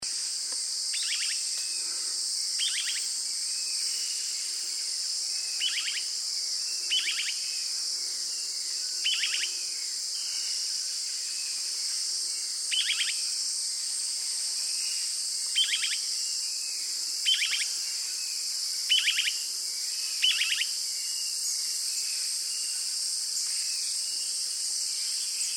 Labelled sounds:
Yellow-throated Flycatcher (Conopias parvus)
- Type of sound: song
- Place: 10km southeast of Borba, AM, Brazil
- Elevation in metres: 40
- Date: 2004-08-14 16:27
- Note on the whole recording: terra firme forest - in canopy of emergent - first take natural, second after playback